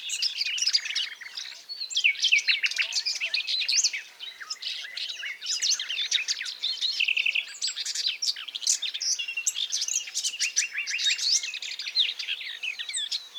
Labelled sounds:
Common Whitethroat (Curruca communis)